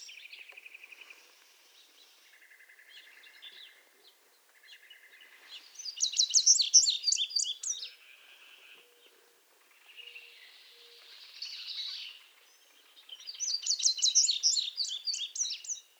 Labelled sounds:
Indigo Bunting (Passerina cyanea)